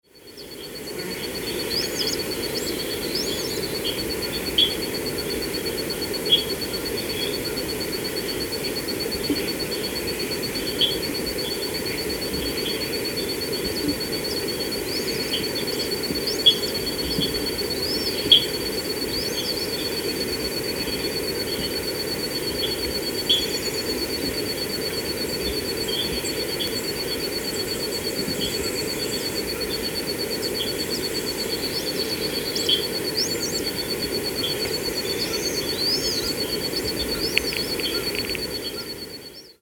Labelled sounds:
Double-toothed Kite (Harpagus bidentatus)
- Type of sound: display flight
- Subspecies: fasciatus
- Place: Pichincha: ridge between Río Mindo and Río Nambillo, 3 km SE Mindo, Ecuador
- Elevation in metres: 1570
- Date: 1995-08-24 09:00